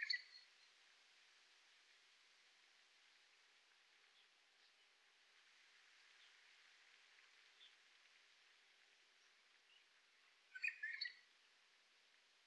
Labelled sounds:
Grey Treepie (Dendrocitta formosae)
- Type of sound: song